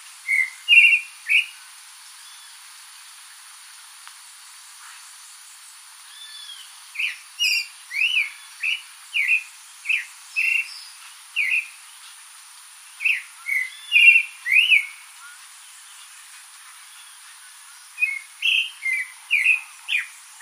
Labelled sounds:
Creamy-bellied Thrush (Turdus amaurochalinus)
- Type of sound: song